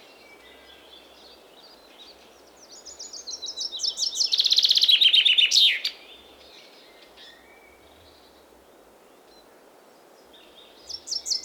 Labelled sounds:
Common Chaffinch (Fringilla coelebs)
- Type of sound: song